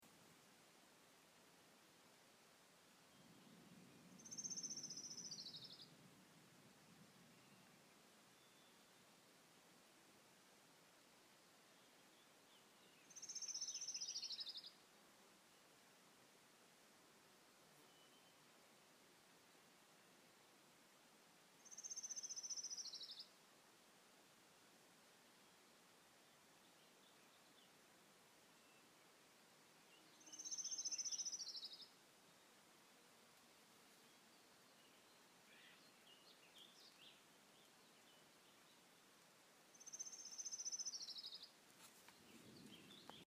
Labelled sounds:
Orange-crowned Warbler (Leiothlypis celata)
- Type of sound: song
- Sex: male
- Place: Columbine Campground vicinity, Nye County, Nevada, United States
- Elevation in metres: 2600
- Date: 2015-07-07 12:00
- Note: This bird was singing from a fairly dense stand of 20+ft high aspens and was about 30-40ft from me